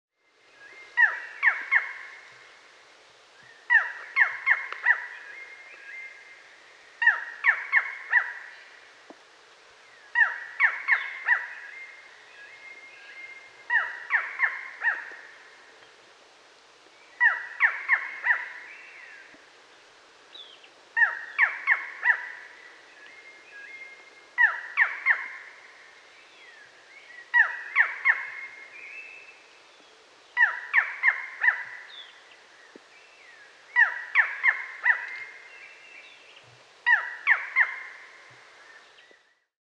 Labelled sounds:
Barred Forest Falcon (Micrastur ruficollis)